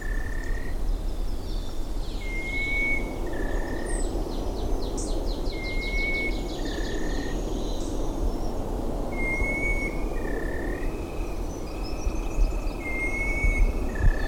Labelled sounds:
Muisca Antpitta (Grallaria rufula)